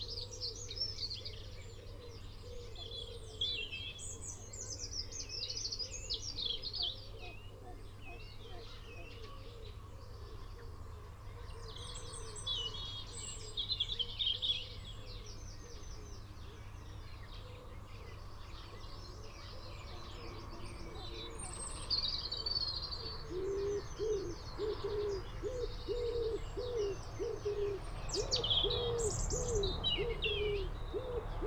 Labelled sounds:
European Robin (Erithacus rubecula)
- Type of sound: song